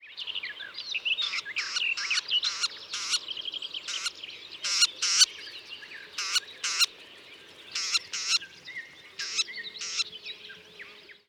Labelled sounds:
Red-backed Shrike (Lanius collurio)
- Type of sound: call
- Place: Penderi, Valles pagasts, Latvia
- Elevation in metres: 40
- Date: 2006-06-04 07:11
- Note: Calling in flight